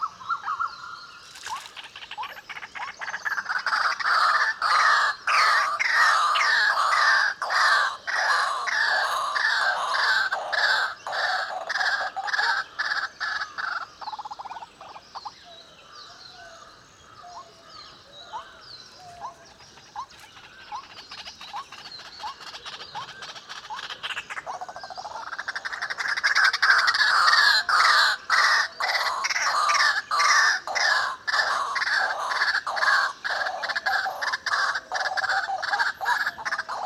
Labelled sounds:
White-breasted Waterhen (Amaurornis phoenicurus)